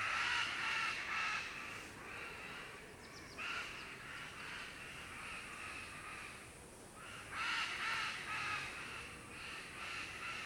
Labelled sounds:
Chestnut-fronted Macaw (Ara severus)